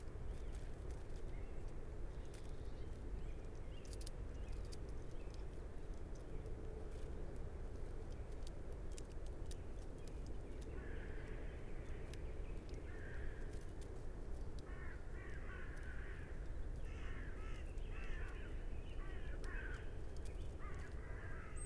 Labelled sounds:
Eurasian Blue Tit (Cyanistes caeruleus)
- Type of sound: call